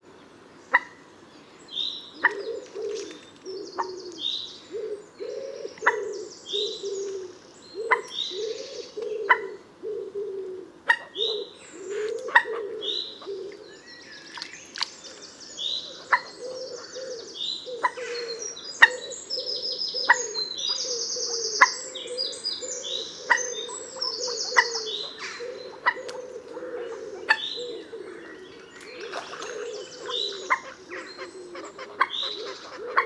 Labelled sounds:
Common Moorhen (Gallinula chloropus)
- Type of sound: call
- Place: St. Ives, NV Cambridge, Cambridgeshire, United Kingdom
- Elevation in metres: 10
- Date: 2013-07-11 05:46